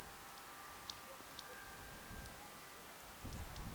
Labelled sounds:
Corn Bunting (Emberiza calandra)
- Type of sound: flight call
- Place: Cabanas de Tavira (near Tavira), Tavira, Faro, Portugal
- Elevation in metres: 0
- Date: 2020-01-13 17:28